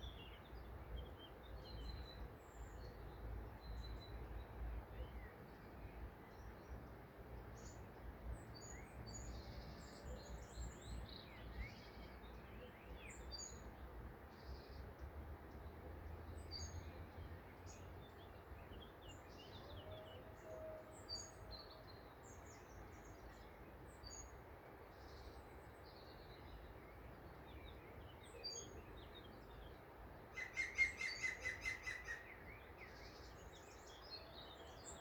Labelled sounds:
European Green Woodpecker (Picus viridis)
- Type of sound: call